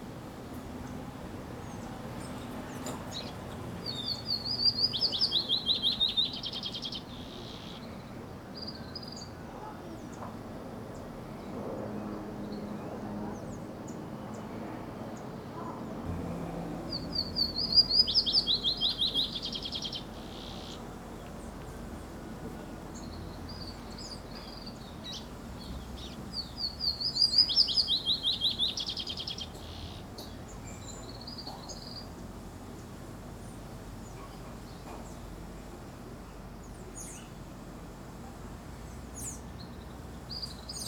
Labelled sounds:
Morelet's Seedeater (Sporophila morelleti)
- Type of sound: song